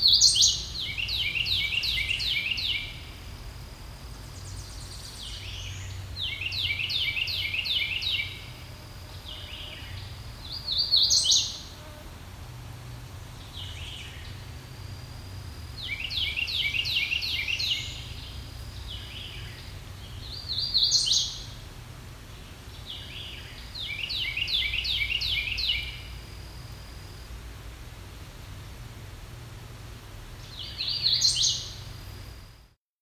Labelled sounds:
Hooded Warbler (Setophaga citrina)
- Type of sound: song